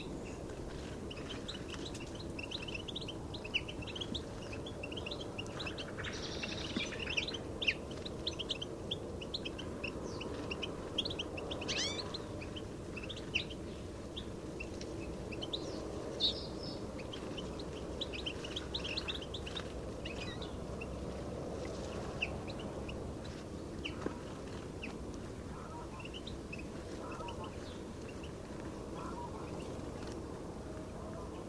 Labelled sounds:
European Goldfinch (Carduelis carduelis)
- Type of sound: call